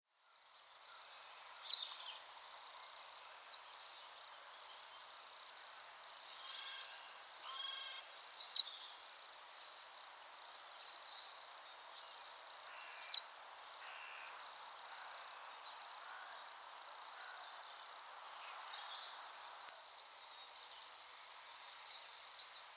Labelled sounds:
Zitting Cisticola (Cisticola juncidis)
- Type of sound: call
- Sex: female
- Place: Sisalde, Ames, A Coruña, Galicia, Spain
- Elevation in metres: 30
- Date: 2022-10-09 11:30